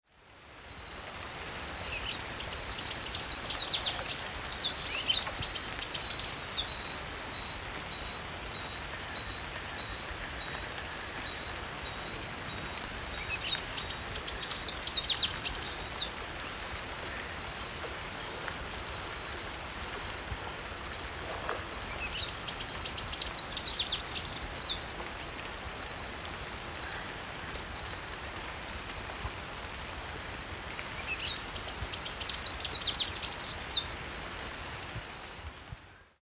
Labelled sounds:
Palm Tanager (Thraupis palmarum)
- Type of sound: song
- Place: Zamora-Chinchipe: 'Cabañas Yankuam' 2 km S Las Orchideas, Nangaritza Valley, Ecuador
- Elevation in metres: 890
- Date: 2007-03-31 18:30